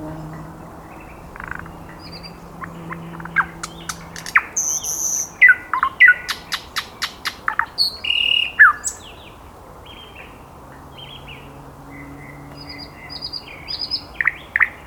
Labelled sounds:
Thrush Nightingale (Luscinia luscinia)
- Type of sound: song